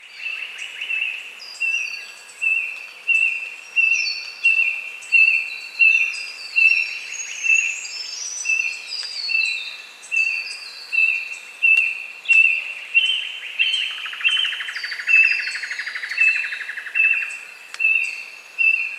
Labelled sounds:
Brush Cuckoo (Cacomantis variolosus)
- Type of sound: song
- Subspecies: variolosus
- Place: Yuraygir National Park, New South Wales, Australia
- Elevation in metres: 10
- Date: 2015-10-17 08:30